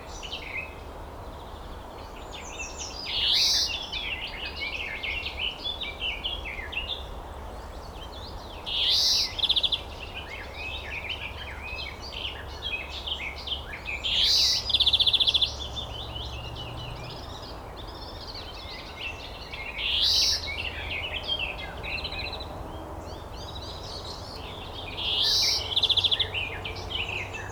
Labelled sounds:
European Greenfinch (Chloris chloris)